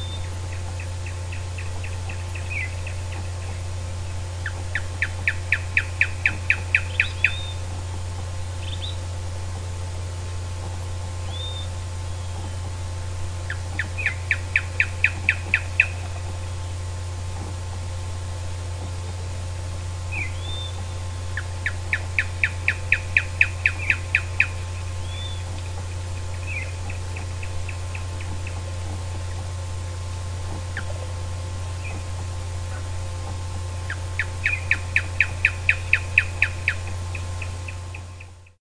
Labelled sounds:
Elegant Crescentchest (Melanopareia elegans)
- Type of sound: song